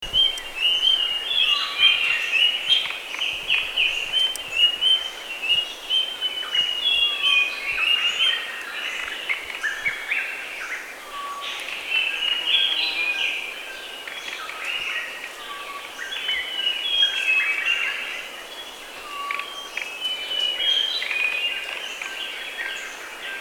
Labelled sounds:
White-starred Robin (Pogonocichla stellata)
- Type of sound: call, song
- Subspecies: orientalis
- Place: Chowo Forest patch, Nyika NP, Zambia
- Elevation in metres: 2200
- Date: 2015-12-01 06:17
- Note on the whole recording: Same bird as XC312008